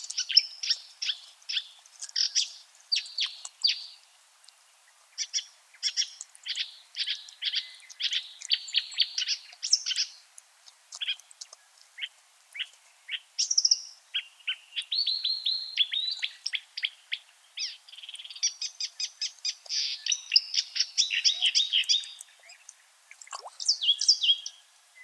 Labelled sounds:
Marsh Warbler (Acrocephalus palustris)
- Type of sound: song